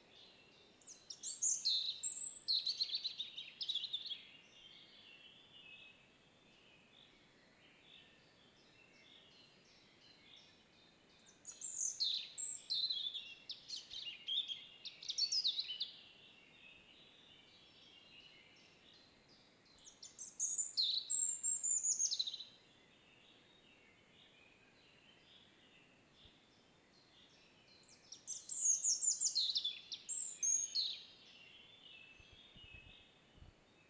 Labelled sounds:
European Robin (Erithacus rubecula)
- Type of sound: song